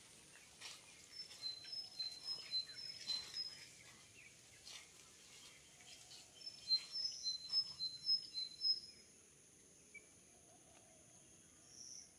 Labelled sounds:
Forest Wagtail (Dendronanthus indicus)
- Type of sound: song